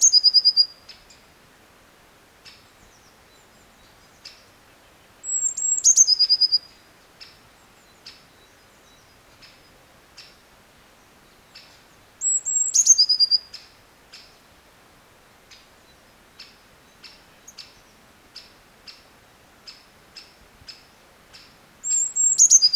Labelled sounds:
Eurasian Blue Tit (Cyanistes caeruleus)